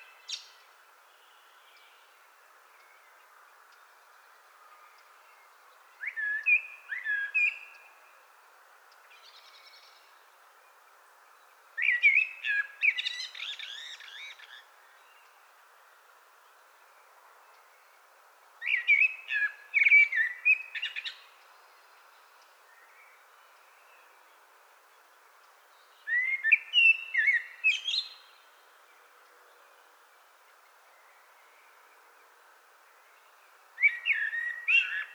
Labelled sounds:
Common Blackbird (Turdus merula)
- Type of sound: song